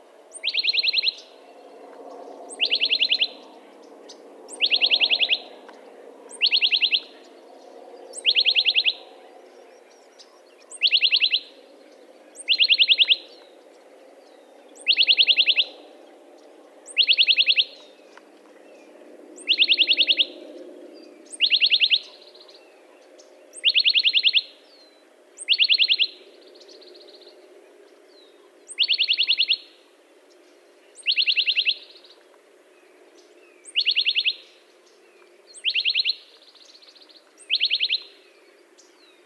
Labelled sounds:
Oak Titmouse (Baeolophus inornatus)
- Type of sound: song